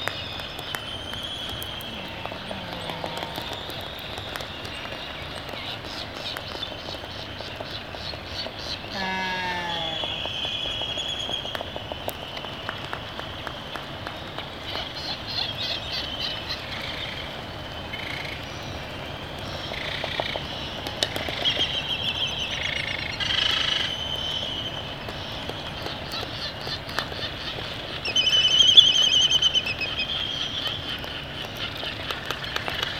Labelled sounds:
Laysan Albatross (Phoebastria immutabilis)